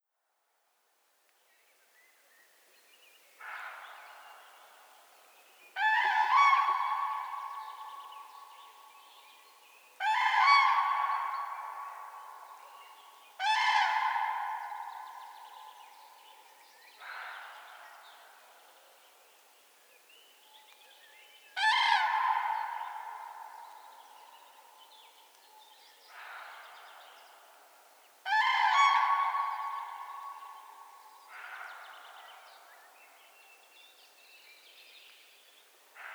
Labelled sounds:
Common Crane (Grus grus)
- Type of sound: duet, song
- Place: Koitjärve, Kuusalu Parish, Harju maakond, Estonia
- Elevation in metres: 80
- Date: 2021-04-13 10:00